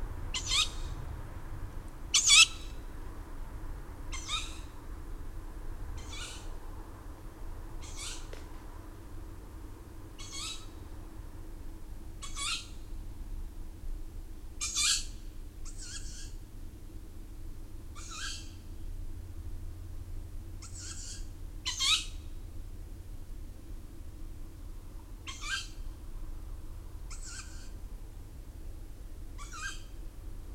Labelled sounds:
Tawny Owl (Strix aluco)
- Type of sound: begging call